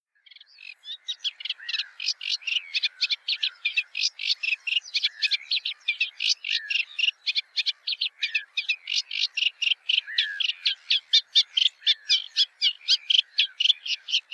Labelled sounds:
Eurasian Reed Warbler (Acrocephalus scirpaceus)
- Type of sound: song
- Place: Rieselfelder, Münster, Nordrhein-Westfalen, Germany
- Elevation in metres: 50
- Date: 2017-05-07 13:19